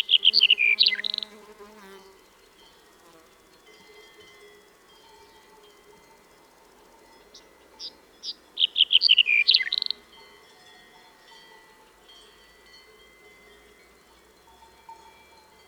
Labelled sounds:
Black-headed Bunting (Emberiza melanocephala)
- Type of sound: song